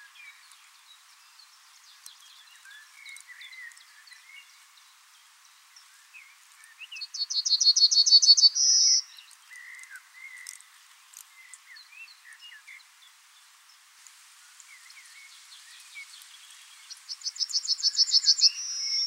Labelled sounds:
Yellowhammer (Emberiza citrinella)
- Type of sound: song